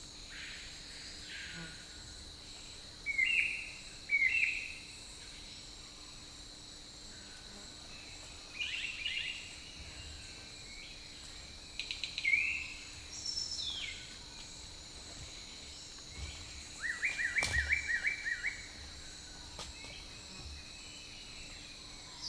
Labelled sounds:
Lawrence's Thrush (Turdus lawrencii)